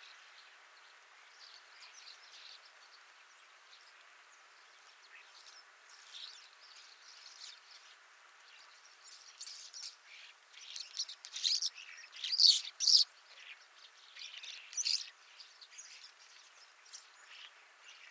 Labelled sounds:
Common Starling (Sturnus vulgaris)